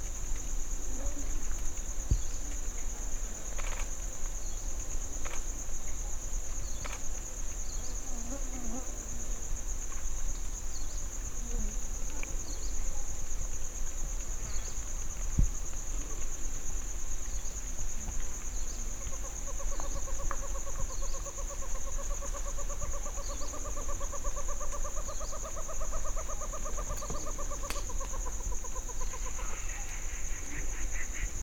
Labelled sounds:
Forest Owlet (Athene blewitti)
- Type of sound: song